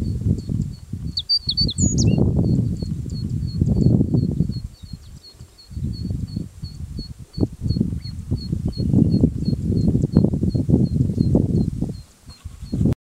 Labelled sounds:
Japanese Reed Bunting (Emberiza yessoensis)
- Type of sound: song